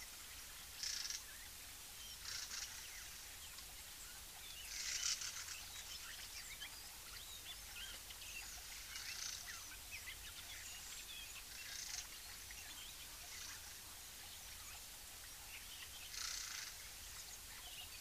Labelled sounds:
Mistle Thrush (Turdus viscivorus)